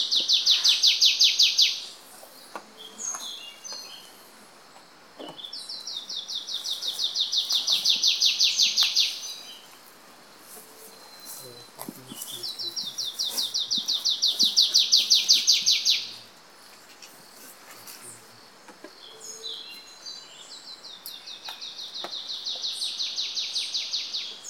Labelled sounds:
Buff-rumped Warbler (Myiothlypis fulvicauda)
- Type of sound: song
- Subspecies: veraguensis
- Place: Wilson Botanical Garden, Las Cruces, Puntaneras, Costa Rica
- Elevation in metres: 1200
- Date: 2019-07-25 06:50